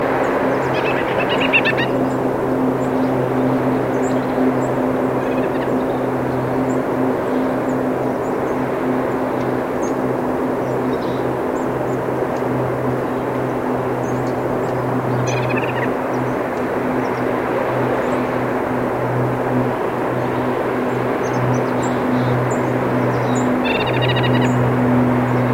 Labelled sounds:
White-breasted Nuthatch (Sitta carolinensis)
- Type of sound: call
- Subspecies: tenuissima
- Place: Inyo Craters, Mono County, California, United States
- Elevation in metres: 2500
- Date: 2016-10-02 10:11
- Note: Tenuissima subspecies. Recorded in very windy conditions. Uploaded for documentation to help establish the range of this subspecies, which is the expected one in this area. Recorded along a dirt road a few hundred meters from the Inyo Craters carpark. Habitat: open forest with abundant Jeffrey pine and some white fir. Equipment: Sony PCM-M10, Sennheiser ME62, and a Telinga 22 inch parabola. Edits to the file: trimmed at both ends